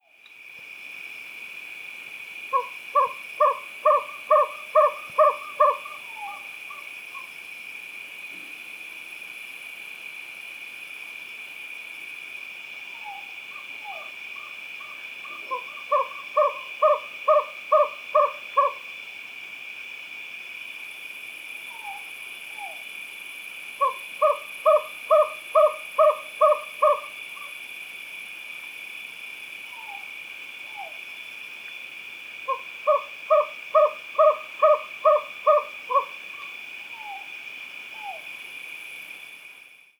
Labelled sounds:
Torotoroka Scops Owl (Otus madagascariensis)
- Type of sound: call
- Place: Ihosy, Fianarantsoa Province, Madagascar
- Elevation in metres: 800
- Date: 2018-08-21 18:26
- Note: Birds calling in garden of Hotel le Relais de la Reine, Isalo National Park, Madagascar. Amplification Peak -3.0dB, Noise Reduction 12dB, High Pass Filter 300hz 12dB